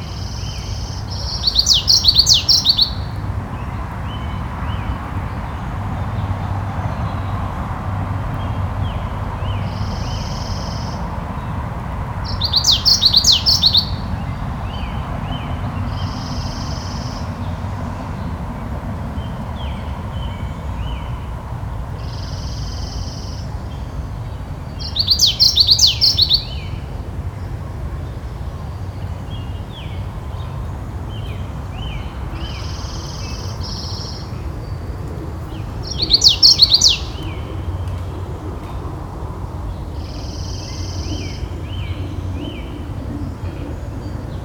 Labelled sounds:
Common Yellowthroat (Geothlypis trichas)
- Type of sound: song